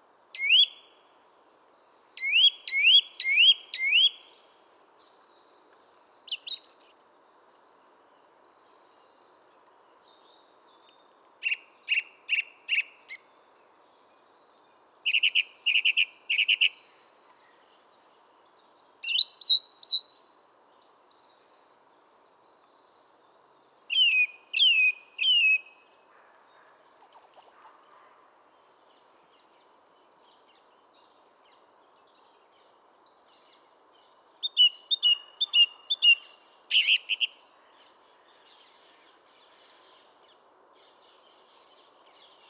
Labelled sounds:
Song Thrush (Turdus philomelos)
- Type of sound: song